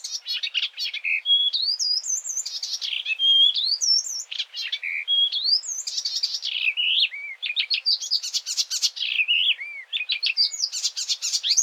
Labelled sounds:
Icterine Warbler (Hippolais icterina)
- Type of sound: song